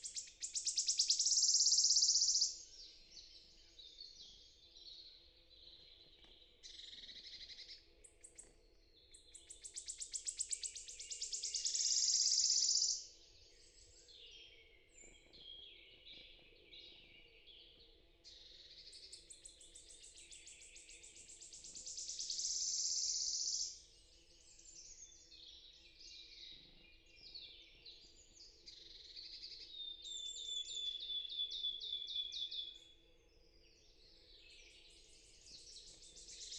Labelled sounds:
Wood Warbler (Phylloscopus sibilatrix)
- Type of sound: song